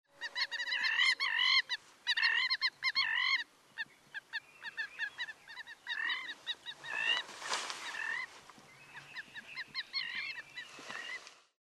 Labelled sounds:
Black-winged Lapwing (Vanellus melanopterus)
- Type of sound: call
- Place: Creighton area, Kwazulu-Natal, South Africa
- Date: 2014-10-29 07:00